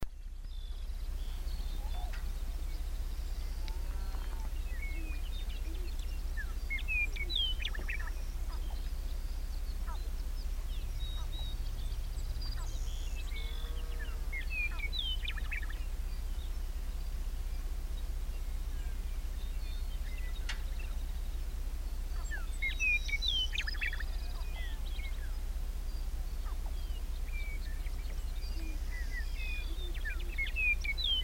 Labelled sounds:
Sharp-tailed Grouse (Tympanuchus phasianellus)
- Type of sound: song
- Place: Kevin Rim, Toole County, Montana, United States
- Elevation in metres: 1200
- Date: 2015-06-07 05:18